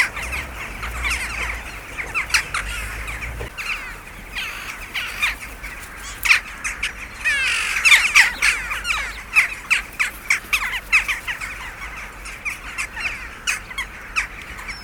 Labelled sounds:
Western Jackdaw (Coloeus monedula)
- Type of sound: call